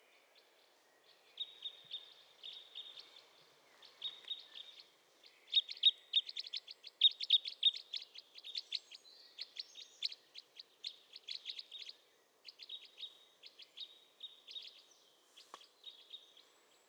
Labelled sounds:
Red Crossbill (Loxia curvirostra)
- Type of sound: flight call
- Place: Bellefontaine, Jura, Bourgogne-Franche-Comté, France
- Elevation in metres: 1100
- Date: 2021-04-23 07:00